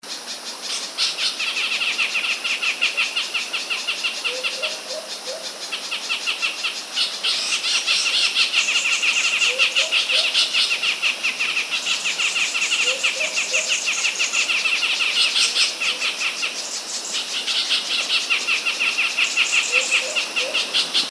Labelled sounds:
Ochraceous Bulbul (Alophoixus ochraceus)
- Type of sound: call
- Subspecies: sacculatus
- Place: The Gap, Selangor, Malaysia
- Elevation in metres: 950
- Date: 2008-06-07 14:24
- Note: Calls from two birds